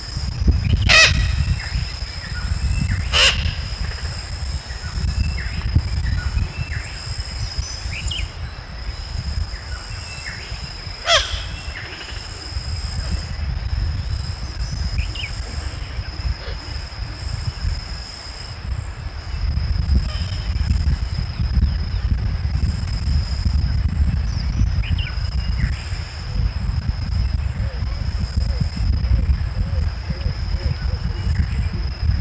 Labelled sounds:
Maroon Shining Parrot (Prosopeia tabuensis)
- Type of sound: call